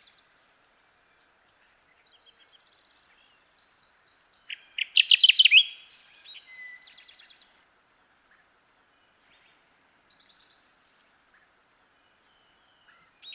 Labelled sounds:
Kirtland's Warbler (Setophaga kirtlandii)
- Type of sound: song